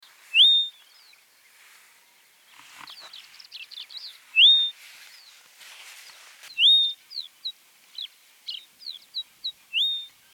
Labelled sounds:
Cape Longclaw (Macronyx capensis)
- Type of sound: call
- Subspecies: capensis
- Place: Wakkerstroom "Lark Loop", Pixley Ka Seme Local Municipality, Eastvaal District Council, Mpumalanga, South Africa
- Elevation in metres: 1900
- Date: 2019-11-02 08:44